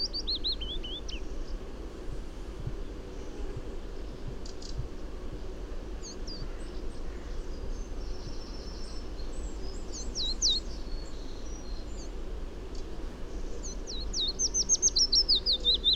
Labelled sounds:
Willow Warbler (Phylloscopus trochilus)